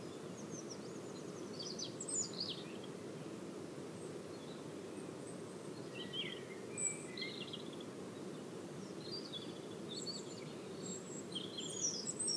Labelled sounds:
European Robin (Erithacus rubecula)